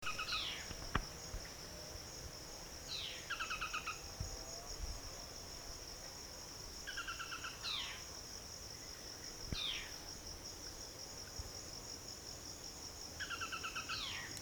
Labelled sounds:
Rufous Twistwing (Cnipodectes superrufus)
- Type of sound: call
- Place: Rio Branco, Rio Branco, Acre, Brazil
- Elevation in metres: 160
- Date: 2014-05-26 16:12